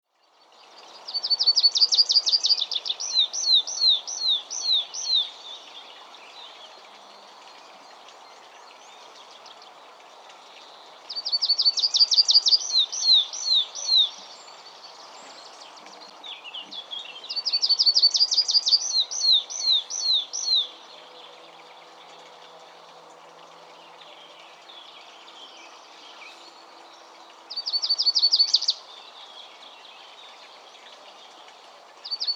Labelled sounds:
Tree Pipit (Anthus trivialis)
- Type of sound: song
- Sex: male
- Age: adult
- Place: Embalse da Fervenza, Brandomil, Zas, Galicia, Spain
- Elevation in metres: 280
- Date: 2023-04-07 12:00
- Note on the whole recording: Perched songs